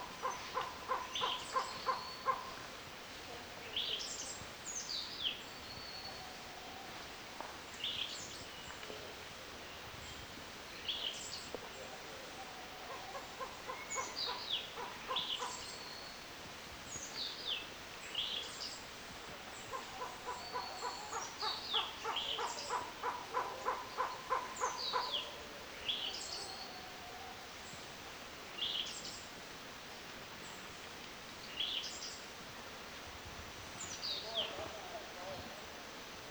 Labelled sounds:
Slaty-tailed Trogon (Trogon massena)
- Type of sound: song